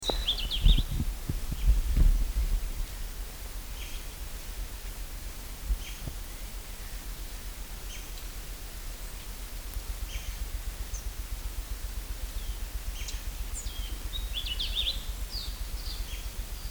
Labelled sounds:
Short-billed Honeycreeper (Cyanerpes nitidus)
- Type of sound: call
- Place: Cristalino Jungle Lodge, MT, Brazil
- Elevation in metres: 240
- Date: 2004-06-14
- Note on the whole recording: Previously published on AVoCet as AV10097. Certainty: 100%. ID determined by: seen. GPS: Google Earth. contact